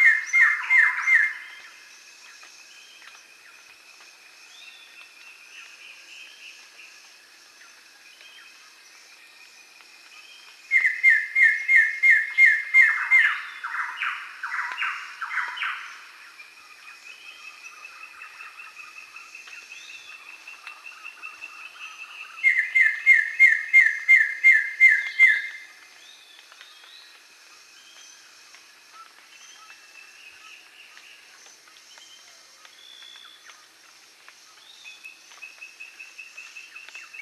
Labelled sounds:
Goeldi's Antbird (Percnostola goeldii)
- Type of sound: song